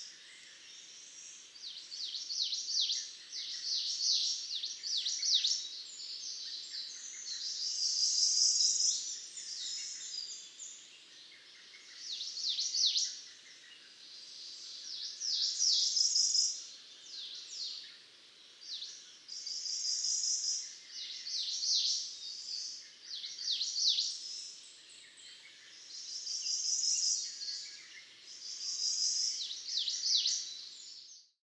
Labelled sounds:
Ijima's Leaf Warbler (Phylloscopus ijimae)
- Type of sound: song